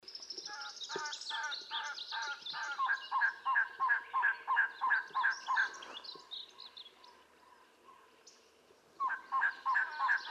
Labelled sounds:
Elegant Trogon (Trogon elegans)
- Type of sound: song
- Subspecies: canescens
- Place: Minas Nuevas, Álamos, Sonora, Mexico
- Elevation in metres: 400
- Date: 2018-05-15 05:48
- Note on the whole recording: at least two birds involved, male and female, the song ending at 0:53 was given in flight as the bird crossed the Arroyo; Arroyo Aguamarina